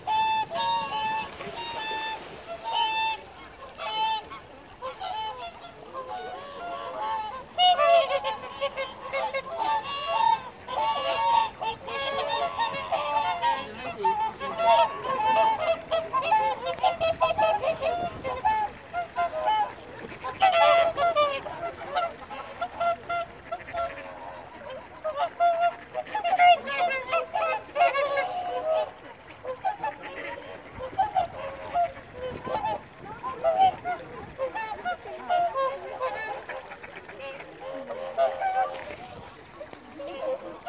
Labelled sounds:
Whooper Swan (Cygnus cygnus)
- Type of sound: call
- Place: Reykjavík, Capital Region, Iceland
- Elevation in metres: 0
- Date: 2019-02-03 10:30